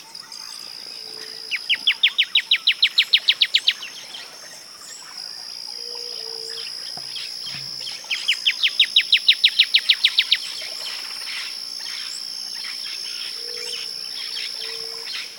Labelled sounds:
Pacific Antwren (Myrmotherula pacifica)
- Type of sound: song
- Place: Cana, Darien Province, Panama
- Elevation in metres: 850
- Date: 2019-05-03 06:16